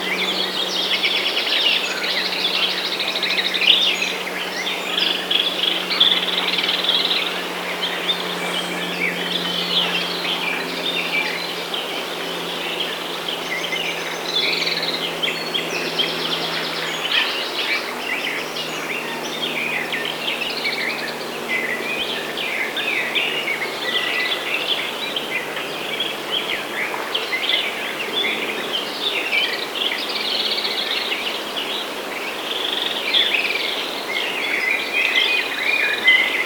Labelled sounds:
Garden Warbler (Sylvia borin)
- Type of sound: aberrant, song
- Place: Eendenkooi plasdras (near Oud-Alblas), Molenlanden, Zuid-Holland, Netherlands
- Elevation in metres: 0
- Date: 2000-05-14
- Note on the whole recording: Very aberrant song: a melodious rattle, going up and down. This song type has been recorded a few times in The Netherlands. See also XC651552 for a similarly singing bird recorded close-by 4 years later